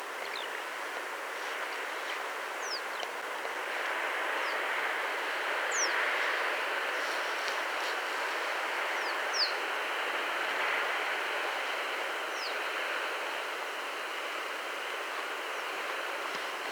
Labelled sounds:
Common Reed Bunting (Emberiza schoeniclus)
- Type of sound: call
- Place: Armorique Natural Regional Park (near Ouessant), Finistère, Bretagne, France
- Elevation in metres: 30
- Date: 2018-10-29 09:00